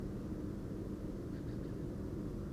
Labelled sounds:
Ring Ouzel (Turdus torquatus)
- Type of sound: nocturnal flight call
- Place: Saint-Junien, Haute-Vienne, Nouvelle-Aquitaine, France
- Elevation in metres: 220
- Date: 2021-10-13 02:51